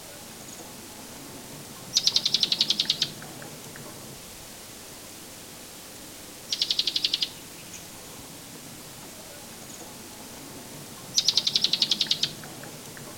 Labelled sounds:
White-tailed Nuthatch (Sitta himalayensis)
- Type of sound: call
- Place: Lalitpur (near Godawari), Bagmati, Central Development Region, Nepal
- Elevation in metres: 2500
- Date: 1986-12-27 12:00
- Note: One in middle storey on evergreen forest slope at 2500m